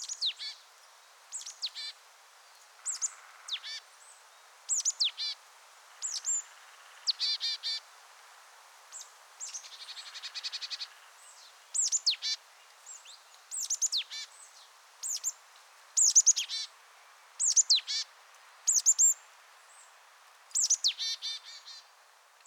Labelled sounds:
Marsh Tit (Poecile palustris)
- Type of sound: call